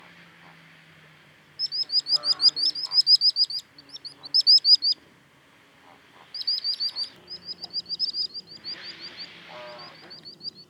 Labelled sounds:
Common Sandpiper (Actitis hypoleucos)
- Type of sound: call, flight call
- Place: Hyères, Var, Provence-Alpes-Côte d'Azur, France
- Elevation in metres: 0
- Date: 2017-09-10 07:30